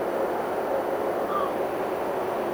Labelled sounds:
Eurasian Bittern (Botaurus stellaris)
- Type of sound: nocturnal flight call
- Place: Saint-Rambert-d'Albon, Drôme, Auvergne-Rhône-Alpes, France
- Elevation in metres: 160
- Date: 2020-11-05 23:40